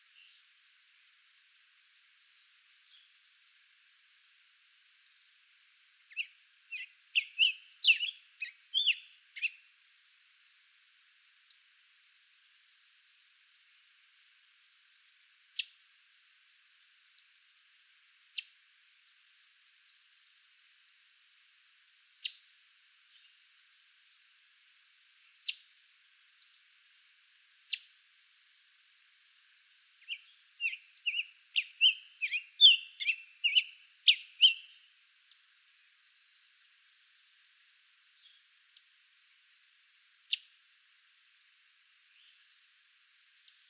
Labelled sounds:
Hepatic Tanager (Piranga hepatica)